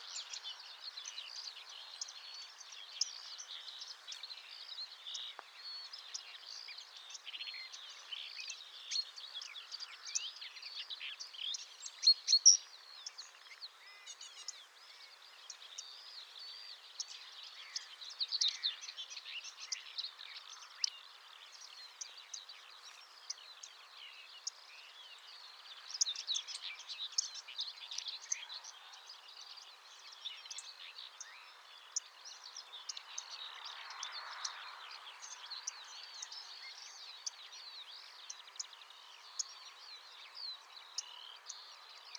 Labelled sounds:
Yellowhammer (Emberiza citrinella)